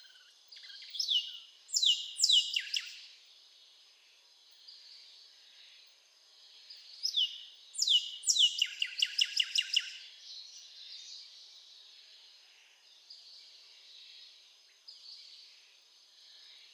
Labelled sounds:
Northern Cardinal (Cardinalis cardinalis)
- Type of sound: song